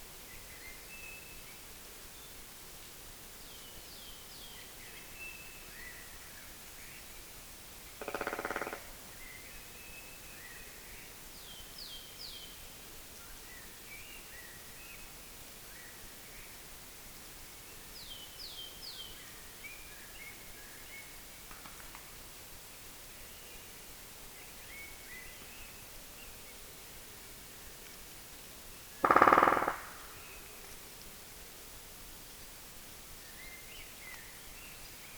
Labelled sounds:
Great Spotted Woodpecker (Dendrocopos major)
- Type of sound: drumming